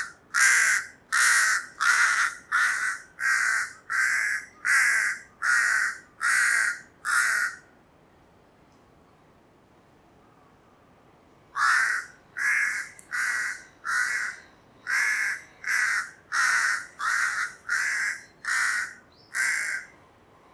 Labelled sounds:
Large-billed Crow (Corvus macrorhynchos)
- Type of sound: call